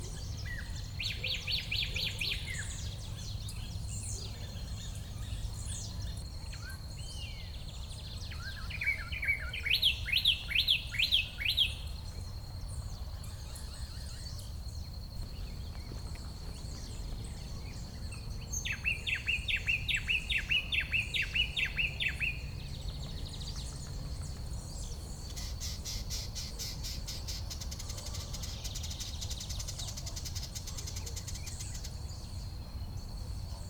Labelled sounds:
Buff-breasted Wren (Cantorchilus leucotis)
- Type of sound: call, song
- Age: adult
- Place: Reserva do Setor Sítio de Recreio Caraíbas-Goiânia, Goiás, Brazil
- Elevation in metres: 750
- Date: 2023-01-31 6:33
- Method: in the hand